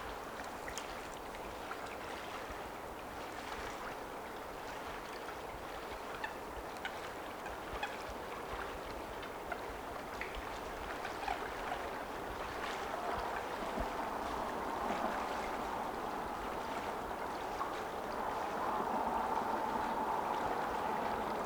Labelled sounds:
American Coot (Fulica americana)
- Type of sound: call